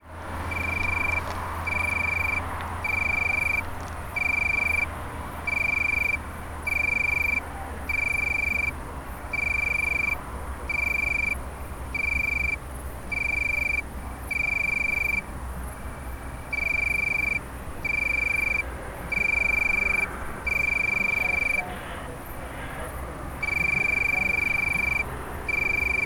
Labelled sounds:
Tree Cricket (Oecanthus pellucens)
- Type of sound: song
- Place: Nové Mlýny middle reservoir, South Moravia, Czech Republic
- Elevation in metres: 170
- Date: 2001-07-28 22:30